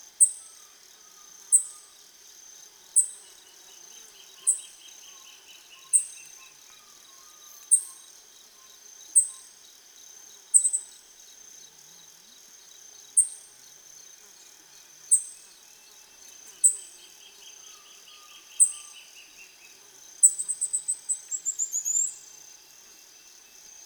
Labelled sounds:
Brown Tanager (Orchesticus abeillei)
- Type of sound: chamado
- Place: Hotel Monte Verde, Brazil
- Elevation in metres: 1250
- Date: 2019-10-31 16:55